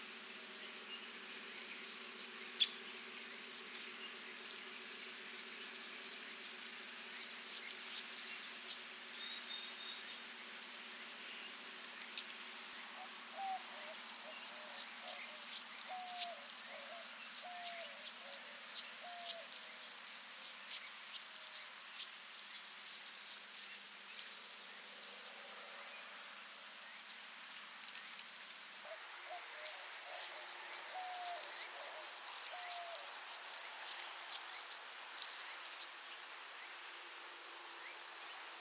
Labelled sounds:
Anna's Hummingbird (Calypte anna)
- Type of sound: begging call, song
- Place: Quail Hollow, San Bernardino County, California, United States
- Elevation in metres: 110
- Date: 2013-05-16 10:05
- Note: Subsong of a young male, intervals shortened. Habitat: Athel tamarisk and large mesquites in a fairly open area. Traffic noise from nearby small highway